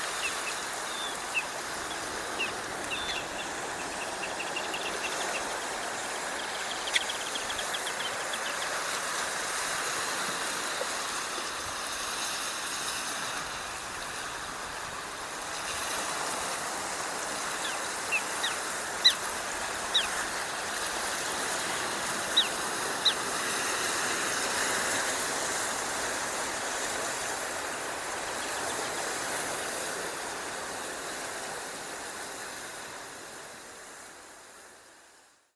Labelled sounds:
Ruddy Turnstone (Arenaria interpres)
- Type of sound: call